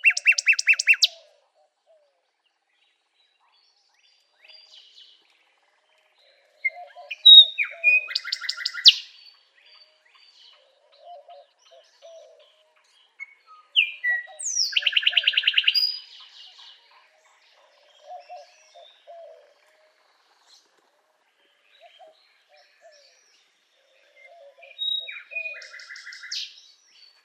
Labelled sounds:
Sinaloa Wren (Thryophilus sinaloa)